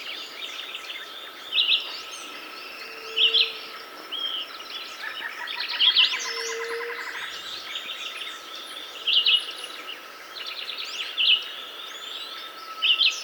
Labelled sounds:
Chivi Vireo (Vireo chivi)
- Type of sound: song